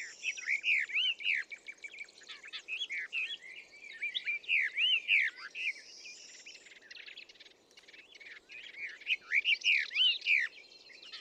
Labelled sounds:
Western Orphean Warbler (Curruca hortensis)
- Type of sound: song